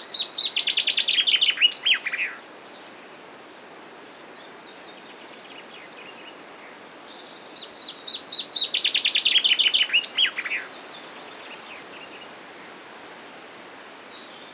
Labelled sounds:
Common Chaffinch (Fringilla coelebs)
- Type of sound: song